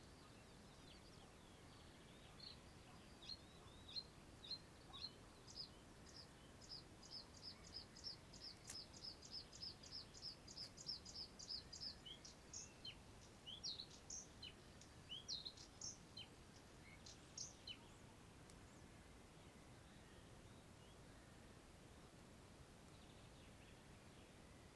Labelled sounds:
Bluethroat (Luscinia svecica)
- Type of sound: song